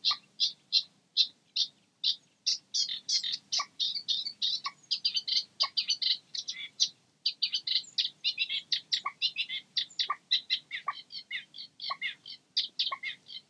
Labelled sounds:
Eurasian Reed Warbler (Acrocephalus scirpaceus)
- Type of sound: song